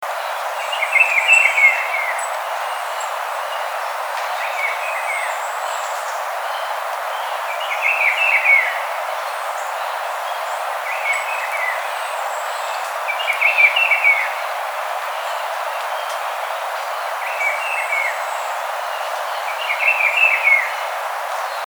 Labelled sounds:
Black-billed Peppershrike (Cyclarhis nigrirostris)
- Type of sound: song
- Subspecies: nigrirostris
- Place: R. N. Rio Blanco, Caldas, Colombia
- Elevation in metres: 2600
- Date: 2007-12-30 12:00